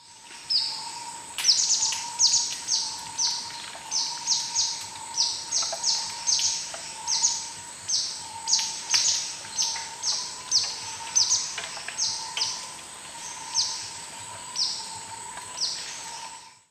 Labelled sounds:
Grey-headed Canary-flycatcher (Culicicapa ceylonensis)
- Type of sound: call
- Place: Huai Kha Khaeng Wildlife Sanctuary, Nakhon Sawan, Thailand
- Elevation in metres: 220
- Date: 2014-12-03 08:30